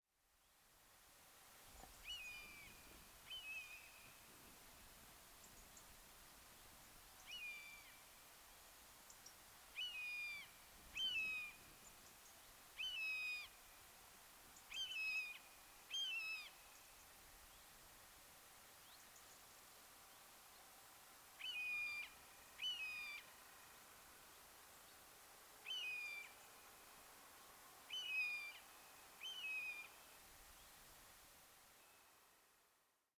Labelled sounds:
Common Buzzard (Buteo buteo)
- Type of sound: flight call
- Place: Arrondissement de Philippeville (near Couvin), Province of Namur, Wallonia, Belgium
- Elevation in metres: 220
- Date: 2022-08-19 15:30